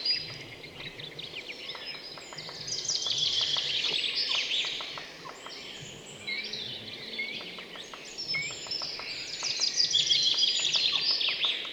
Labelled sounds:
Eurasian Three-toed Woodpecker (Picoides tridactylus)
- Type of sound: drumming